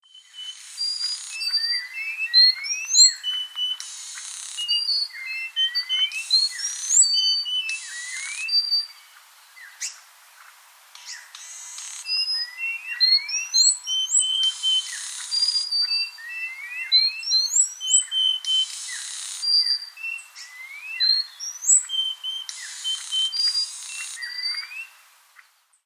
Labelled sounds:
Dark-backed Weaver (Ploceus bicolor)
- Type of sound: song
- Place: Port Alfred, Eastern Cape, South Africa
- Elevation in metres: 0
- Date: 2016-06-23 08:52